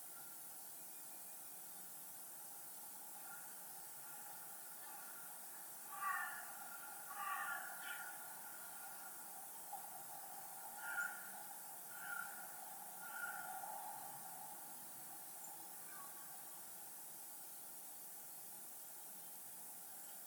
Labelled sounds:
Carrion Crow (Corvus corone)
- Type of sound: call